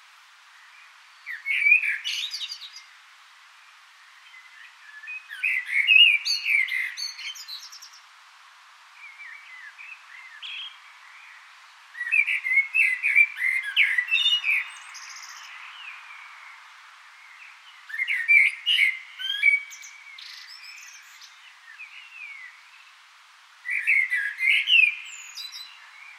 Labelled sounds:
Common Blackbird (Turdus merula)
- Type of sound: song